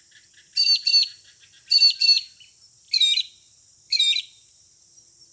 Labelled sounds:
Magpie-lark (Grallina cyanoleuca)
- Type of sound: song
- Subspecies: neglecta
- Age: adult
- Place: Fogg Dam, Litchfield Municipality, Northern Territory, Australia
- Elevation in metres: 10
- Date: 2021-07-24 08:25